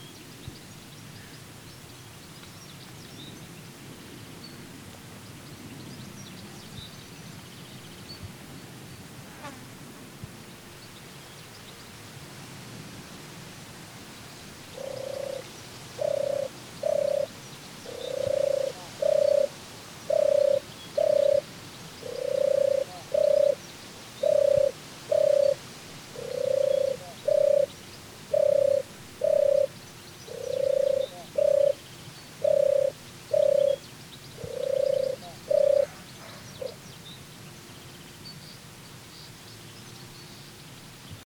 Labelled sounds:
European Turtle Dove (Streptopelia turtur)
- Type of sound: song